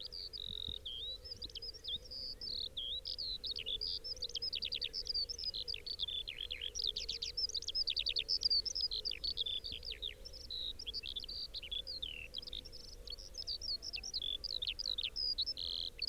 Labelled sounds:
Eurasian Skylark (Alauda arvensis)
- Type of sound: song